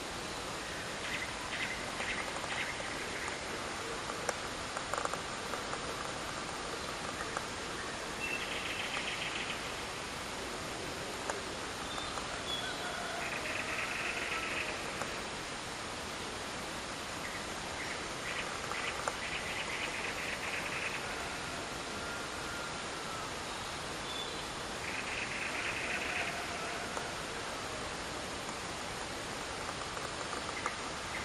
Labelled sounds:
Thrush Nightingale (Luscinia luscinia)
- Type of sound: song